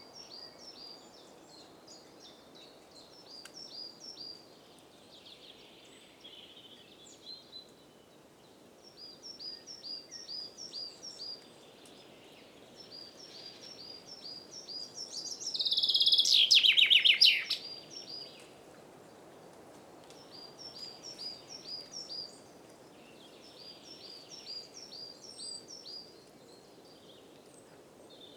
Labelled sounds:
Common Chaffinch (Fringilla coelebs)
- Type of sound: song